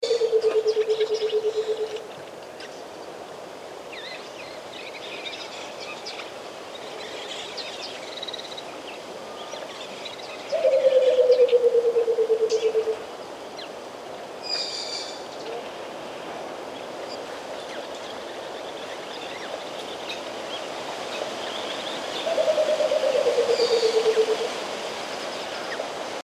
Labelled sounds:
Burchell's Coucal (Centropus burchellii)
- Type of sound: call
- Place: Chiredzi, Masvingo Province, Zimbabwe
- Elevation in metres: 300
- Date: 2019-12-05 17:30
- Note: Very windy conditions at Chipinda Pools Tented Camp, Gonarezhou National Park, Zimbabwe